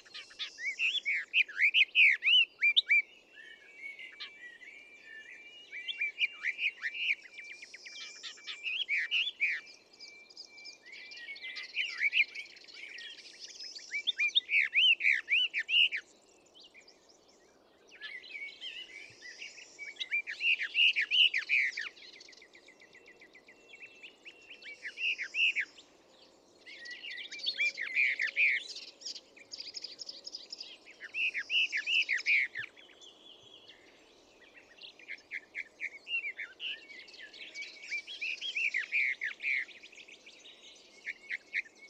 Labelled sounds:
Western Orphean Warbler (Curruca hortensis)
- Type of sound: song